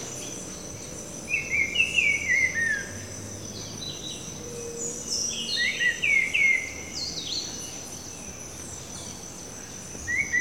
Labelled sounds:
Slate-colored Grosbeak (Saltator grossus)
- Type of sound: song